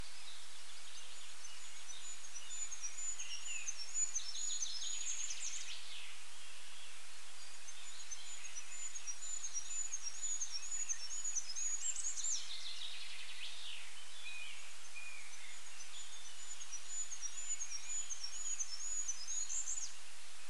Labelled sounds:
Goldcrest (Regulus regulus)
- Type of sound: song
- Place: Mosnang, Toggenburg, Sankt Gallen, Switzerland
- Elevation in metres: 1100
- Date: 2019-05-16 06:00